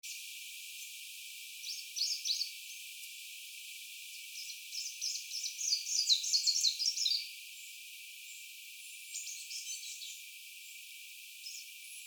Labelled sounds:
Greenish Warbler (Phylloscopus trochiloides)
- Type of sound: song
- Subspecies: viridanus
- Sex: male
- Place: Cheboksary, gorod Cheboksary, Республика Чувашская - Чувашия, Russian Federation
- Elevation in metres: 190
- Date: 2014-07-01 12:30